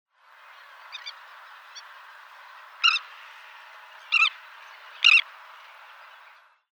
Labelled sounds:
Elegant Tern (Thalasseus elegans)
- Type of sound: flight call
- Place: San Diego River mouth by Robb Field, San Diego, California, United States
- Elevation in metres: 0
- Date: 2013-04-15 11:20
- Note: from a flock that was roosting near the river mouth